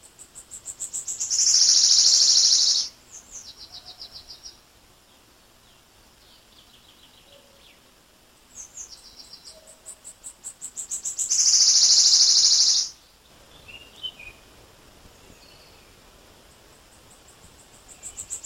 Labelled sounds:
Wood Warbler (Phylloscopus sibilatrix)